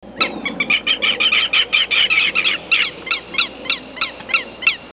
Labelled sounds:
Andean Lapwing (Vanellus resplendens)
- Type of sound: call
- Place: Huacarpay lake and wetlands - Cusco, Peru
- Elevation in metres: 3080
- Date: 2007-03-04 11:00